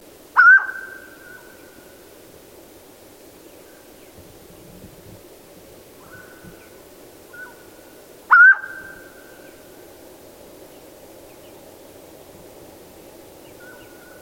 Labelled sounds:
Mountain Quail (Oreortyx pictus)
- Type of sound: call
- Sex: male
- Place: Winston Springs, San Gabriel Mountains, Los Angeles County, California, United States
- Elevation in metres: 2000
- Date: 2015-04-30 19:44
- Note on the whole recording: Natural vocalizations by about four mountain quail. The loudest was only about 15 meters from me for part of the time. The sounds of its wingbeats are audible 1:23 into the recording (the bird flew across a road). Equipment: Olympus LS-10, Telinga 22 inch dish, and a Sennheiser ME62 microphone. Modifications to the file: cropped